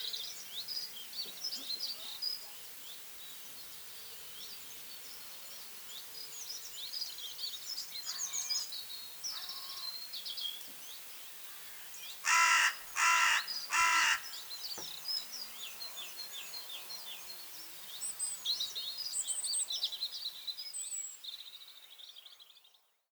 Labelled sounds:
Carrion Crow (Corvus corone)
- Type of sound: call